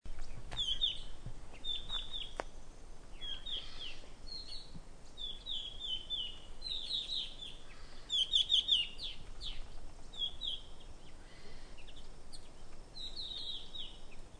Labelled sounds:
Grey-headed Parrotbill (Psittiparus gularis)
- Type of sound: song
- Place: Doi Lang, Fang District, Chiang Mai, Thailand
- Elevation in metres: 1600
- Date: 2018-11-02 08:30